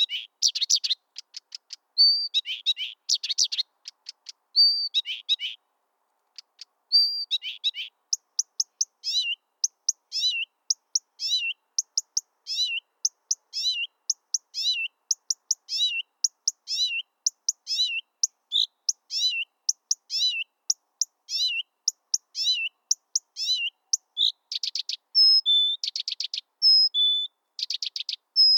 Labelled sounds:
Blyth's Reed Warbler (Acrocephalus dumetorum)
- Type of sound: song